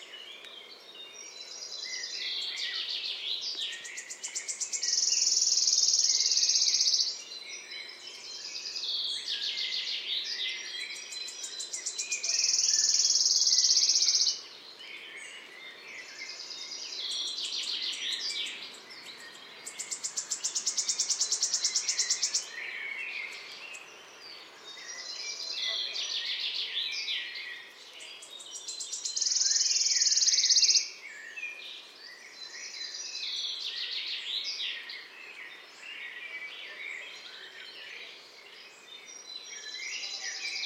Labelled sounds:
Wood Warbler (Phylloscopus sibilatrix)
- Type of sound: song